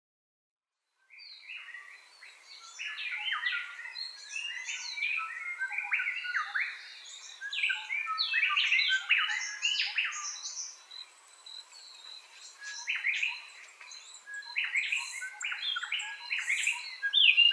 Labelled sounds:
Whiskered Wren (Pheugopedius mystacalis)
- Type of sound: song
- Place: Reserva Forestal el Palmar - cerca a la Casa, Corregimiento de Juntas, Ibagué, Tolima, Colombia
- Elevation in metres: 2100
- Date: 2017-05-26 10:20